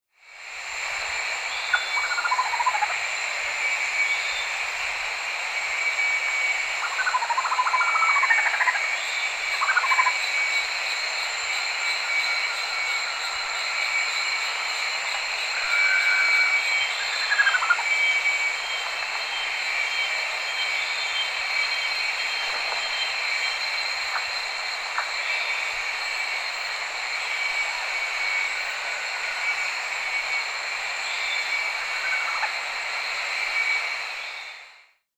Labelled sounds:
White-tailed Trogon (Trogon chionurus)
- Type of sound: call
- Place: RNA El Paujil, Santander, Colombia
- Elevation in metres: 310
- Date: 2011-02-02 09:30